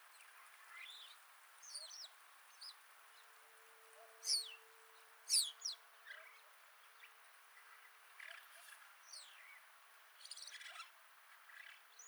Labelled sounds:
Chestnut-bellied Starling (Lamprotornis pulcher)
- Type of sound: song